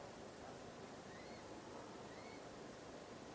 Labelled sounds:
Little Grebe (Tachybaptus ruficollis)
- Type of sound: flight call, nocturnal flight call
- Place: Bidasoaldea (near Hondarribia), Gipuzkoa, Euskadi, Spain
- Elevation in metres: 10
- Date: 2021-04-16 23:30